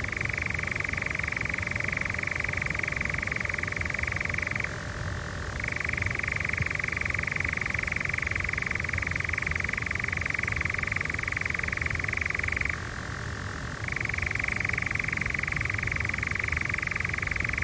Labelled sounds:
European Nightjar (Caprimulgus europaeus)
- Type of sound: song